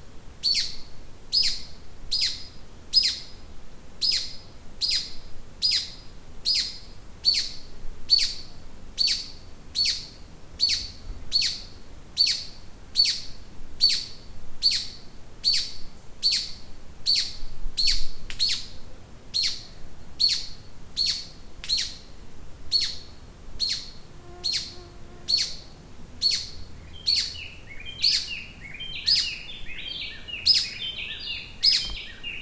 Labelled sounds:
Golden-crowned Flycatcher (Myiodynastes chrysocephalus)
- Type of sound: call